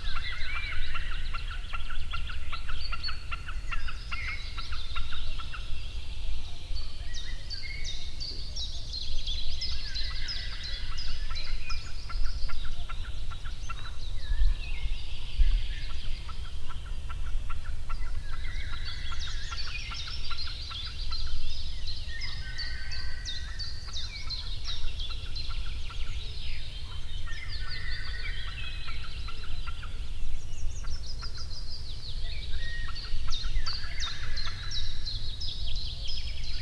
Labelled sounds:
Common Snipe (Gallinago gallinago)
- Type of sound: song